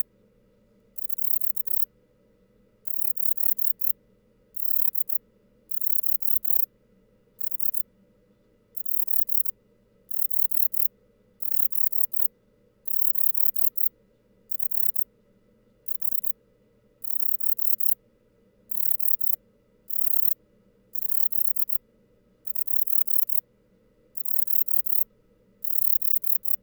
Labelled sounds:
Bicolorana bicolor
- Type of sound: calling song